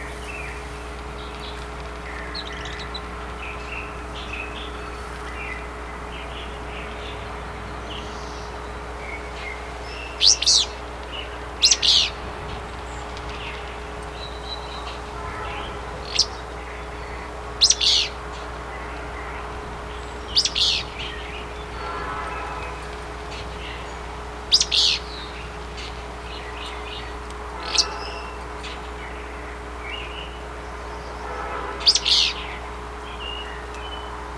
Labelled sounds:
Willow Flycatcher (Empidonax traillii)